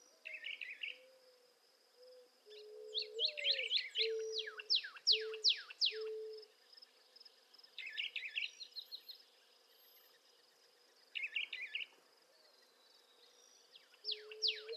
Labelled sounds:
Pyrrhuloxia (Cardinalis sinuatus)
- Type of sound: song